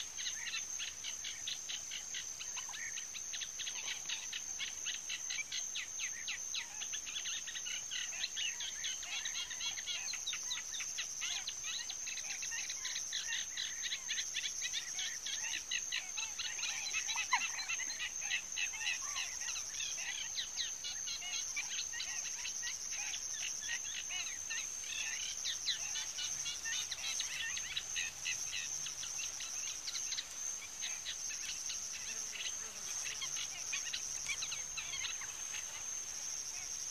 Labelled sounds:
Eurasian Reed Warbler (Acrocephalus scirpaceus)